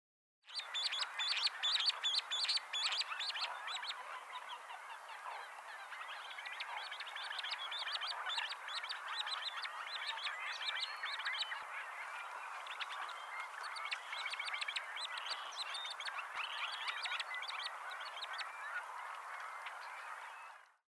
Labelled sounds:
Western Grebe (Aechmophorus occidentalis)
- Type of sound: begging call
- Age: juvenile
- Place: Finney Lake, Calipatria, Imperial County, California, United States
- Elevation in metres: -50
- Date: 2013-03-13 12:09
- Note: Over 1/2 full grown juvenile. Only saw adult Western Grebes (no Clark's Grebes in area) nearby. Presumed begging call